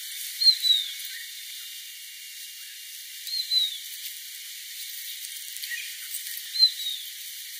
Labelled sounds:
Plumbeous Kite (Ictinia plumbea)
- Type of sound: call
- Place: Floresta Amazonica Hotel, Alta Floresta, MT, Brazil
- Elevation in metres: 280
- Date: 2017-10-22 08:00